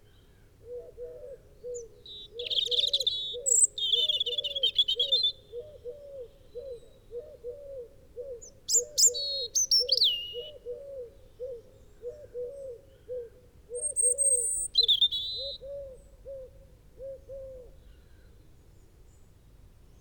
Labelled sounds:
European Robin (Erithacus rubecula)
- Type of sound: song